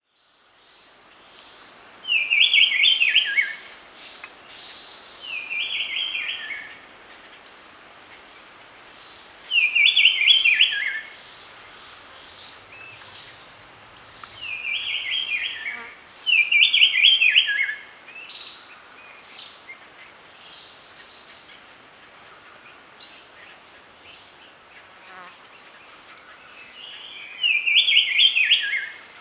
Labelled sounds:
Brown-cheeked Fulvetta (Alcippe poioicephala)
- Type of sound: song
- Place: Thi Nuey Station, Thung Yai Naresuan Wildlife Sanctuary, Thailand
- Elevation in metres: 900
- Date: 2016-12-31 11:00
- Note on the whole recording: Several individuals in a mixed feeding flock